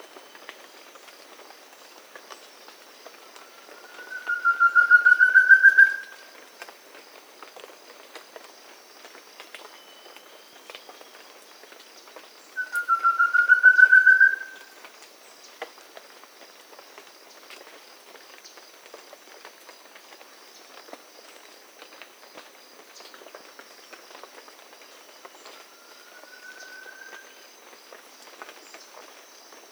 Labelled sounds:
Thicket Antpitta (Hylopezus dives)
- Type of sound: song